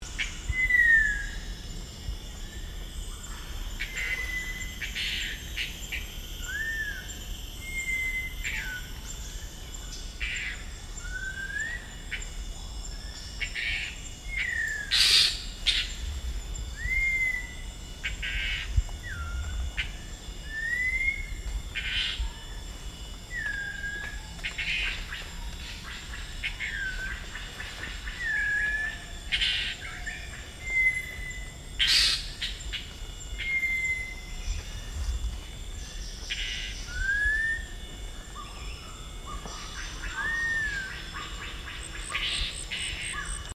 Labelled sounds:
Rufous-tailed Shama (Copsychus pyrropygus)
- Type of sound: song
- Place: Johor, Panti Forest Reserve, Bunker Trail, Malaysia
- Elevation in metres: 30
- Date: 2020-03-13 08:00
- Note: A pair. The "grating" like call was from the shama